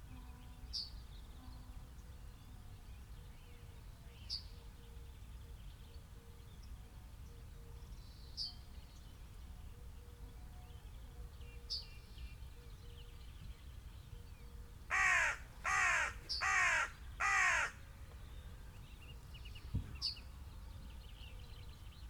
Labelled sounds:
Carrion Crow (Corvus corone)